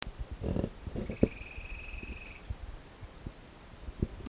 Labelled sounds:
Black-throated Tody-Tyrant (Hemitriccus granadensis)
- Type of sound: call
- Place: La Lana, San Pedro de los Milagros, Antioquia, Colombia
- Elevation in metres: 2600